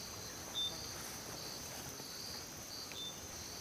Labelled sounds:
Fiery-capped Manakin (Machaeropterus pyrocephalus)
- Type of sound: song
- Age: adult
- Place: Parque natural de Porto Velho - Rondônia, Brazil
- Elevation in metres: 80
- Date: 2023-08-04 7:40
- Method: in the hand